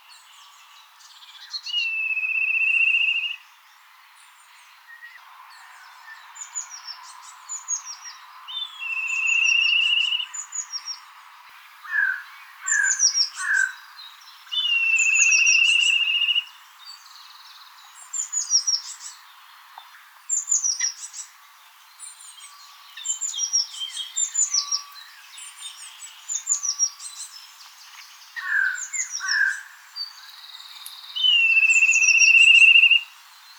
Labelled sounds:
Black Kite (Milvus migrans)
- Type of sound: call
- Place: Brandenburg (near Zehdenick), Brandenburg, Germany
- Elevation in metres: 50
- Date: 2017-05-26 07:00
- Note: The bird was perched. There are several cuts in the recording